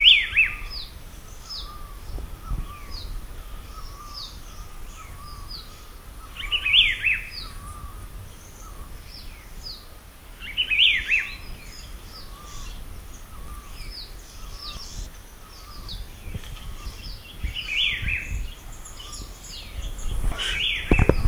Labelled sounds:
Striped Laughingthrush (Trochalopteron virgatum)
- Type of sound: call
- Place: Khonoma Village, Nagaland, India
- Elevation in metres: 1800
- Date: 2015-01-06 09:00